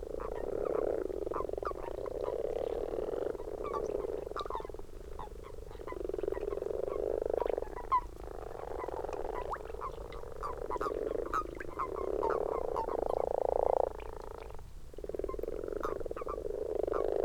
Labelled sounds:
Common Frog (Rana temporaria)
- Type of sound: advertisement call